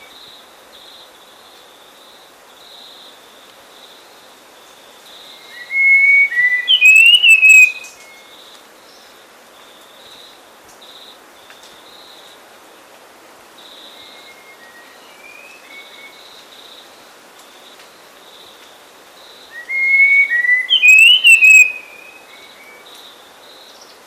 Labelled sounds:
Spot-winged Thrush (Geokichla spiloptera)
- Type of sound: song